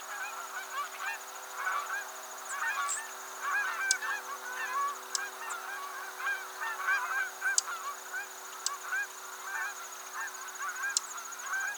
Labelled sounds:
LeConte's Sparrow (Ammospiza leconteii)
- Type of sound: call